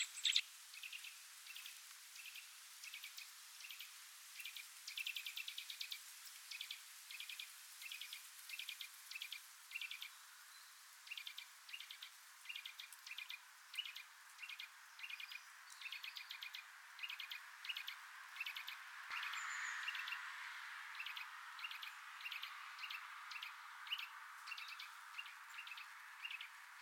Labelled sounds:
Eurasian Nuthatch (Sitta europaea)
- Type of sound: alarm call, call
- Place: Great Britain (near Weeting), Norfolk, England, United Kingdom
- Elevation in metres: 20
- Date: 2020-10-22 12:50